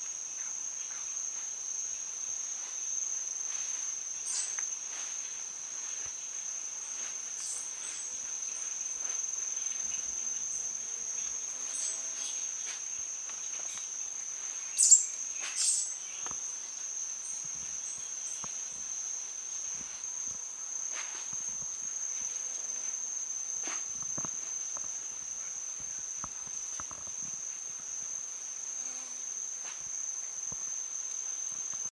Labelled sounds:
Pirre Warbler (Basileuterus ignotus)
- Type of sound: call